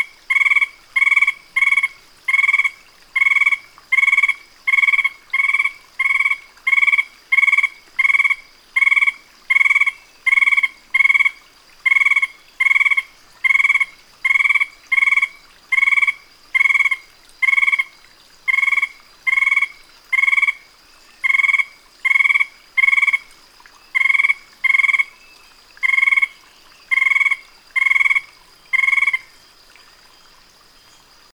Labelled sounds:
Tatama Tapaculo (Scytalopus alvarezlopezi)
- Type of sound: song